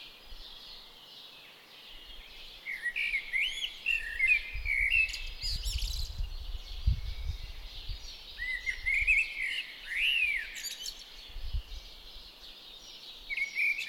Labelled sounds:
Common Blackbird (Turdus merula)
- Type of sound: song